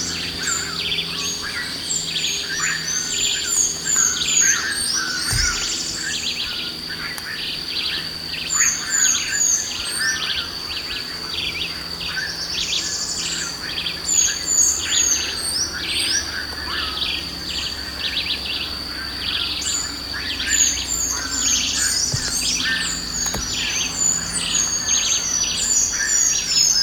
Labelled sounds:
Chestnut-headed Tanager (Thlypopsis pyrrhocoma)
- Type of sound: song